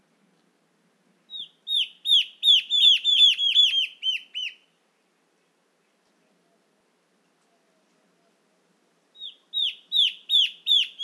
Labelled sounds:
Slender Antbird (Rhopornis ardesiacus)
- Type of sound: song
- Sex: female, male
- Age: adult
- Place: Planalto, Bahia, Brazil
- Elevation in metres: 950
- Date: 2023-09-05 09:48